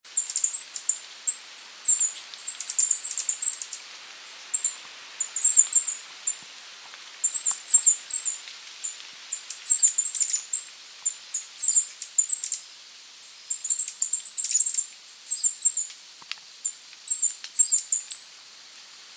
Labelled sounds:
Spangle-cheeked Tanager (Tangara dowii)
- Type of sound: call
- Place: Cerro Colorado, Panama
- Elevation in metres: 1500
- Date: 2016-12-25